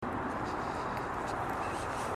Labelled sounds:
Common Ringed Plover (Charadrius hiaticula)
- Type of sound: flight call
- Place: Handschuhsheimer Feld, (near Heidelberg), Baden-Württemberg, Germany
- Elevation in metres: 110
- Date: 2019-01-02 11:28